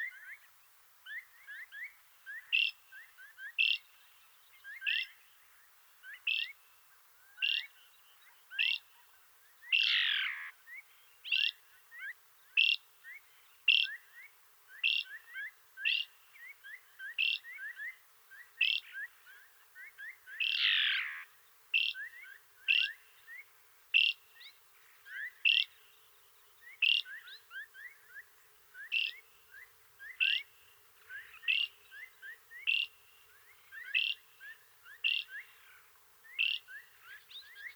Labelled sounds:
Phainopepla (Phainopepla nitens)